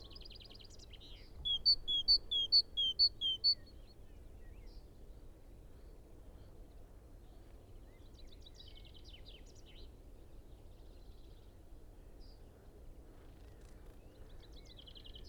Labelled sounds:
Great Tit (Parus major)
- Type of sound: song
- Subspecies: newtoni
- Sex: male
- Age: adult
- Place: Ryedale District (near Helperthorpe), North Yorkshire, England, United Kingdom
- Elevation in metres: 80
- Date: 2020-04-01 07:53
- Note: Great tit song ... dpa 4060s in parabolic to MixPre3 ... not filtered ... background noise